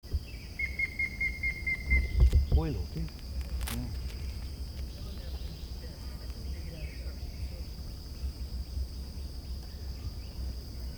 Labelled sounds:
Grey-headed Woodpecker (Picus canus)
- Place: Chitwan National Park, Nepal
- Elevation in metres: 200
- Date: 2019-05-01 9:33
- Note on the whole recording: I heard the song and 1 minute later saw and photographed the Lesser yellownape on the same spot as where the song came from. I am not quite sure if it came from the same bird, but saw no other woodpecker